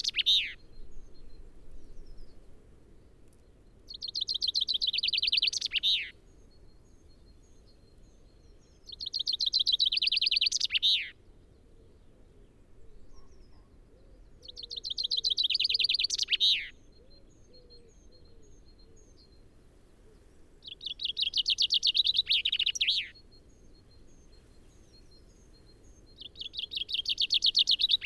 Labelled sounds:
Common Chaffinch (Fringilla coelebs)